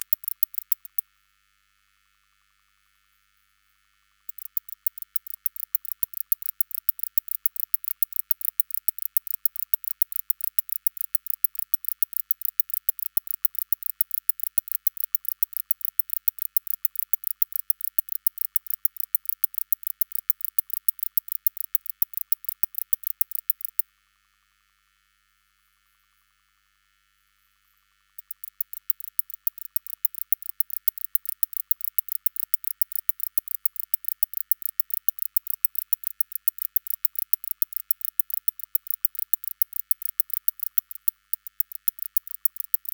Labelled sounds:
Hvar Saw Bush-cricket (Barbitistes kaltenbachi)
- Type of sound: ? calling song
- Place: Dalmatien, Island of Hvar, Bogomolje (Likova Glava) (16° 59' E, 43° 9' N), coll. M. & K.-G. Heller, location:, Croatia
- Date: 2006-06-12